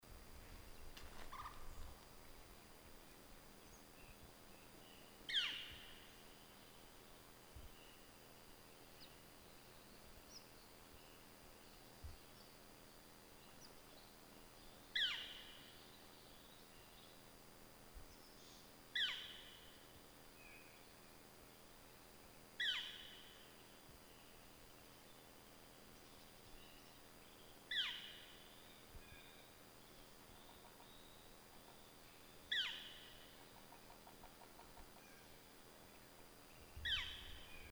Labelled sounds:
Northern Flicker (Colaptes auratus)
- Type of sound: call
- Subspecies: martirensis
- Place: Observatorio area, Sierra San Pedro Martir, Baja California, Mexico
- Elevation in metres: 2400
- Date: 2010-09-25
- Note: two calls types, a little chuckle at start, then regular calls